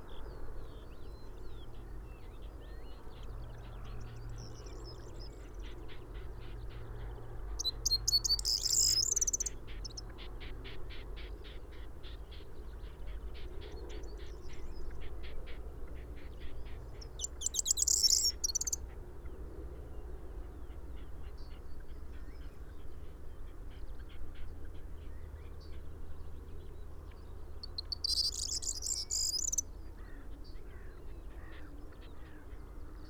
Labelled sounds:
Corn Bunting (Emberiza calandra)
- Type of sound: song